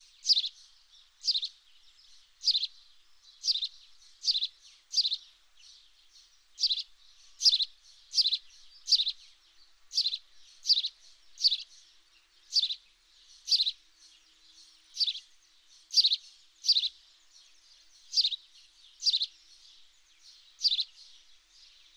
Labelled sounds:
House Sparrow (Passer domesticus)
- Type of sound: song
- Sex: male
- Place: Fronsac, Haute-Garonne, Occitanie, France
- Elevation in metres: 460
- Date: 2020-06-23 13:09
- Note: Recorded with Tascam DR05 and Dodotronic AOM5024L parabole